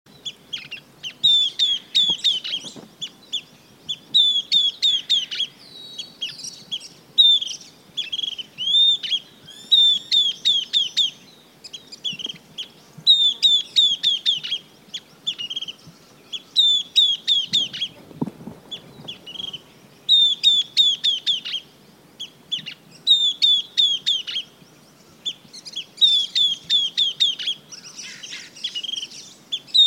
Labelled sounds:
Southern Beardless Tyrannulet (Camptostoma obsoletum)
- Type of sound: song
- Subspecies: sclateri
- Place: Reserva Natural La Ceiba (Zapotillo - Loja) Malvas, Ecuador
- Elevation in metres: 260
- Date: 2015-02-21 07:00
- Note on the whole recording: Malvas - Sampling Point 2